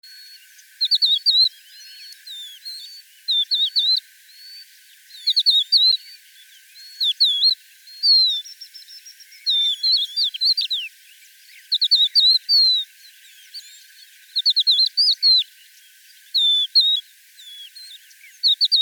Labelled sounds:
Crested Lark (Galerida cristata)
- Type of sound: song
- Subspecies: magna
- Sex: male
- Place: Karaulbazar District, Bukhara Province, Uzbekistan
- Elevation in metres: 220
- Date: 2014-05-08 05:00